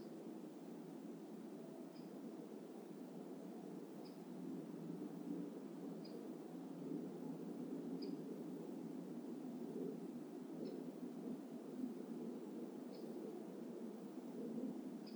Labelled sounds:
Great Spotted Woodpecker (Dendrocopos major)
- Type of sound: alarm call